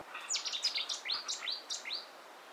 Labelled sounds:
Cetti's Warbler (Cettia cetti)
- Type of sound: song
- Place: Blagnac, Haute-Garonne, Occitanie, France
- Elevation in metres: 130
- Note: le long de la berge de la Garonne, dans un buisson application d'un filtre passe haut à 1700hz avec audacity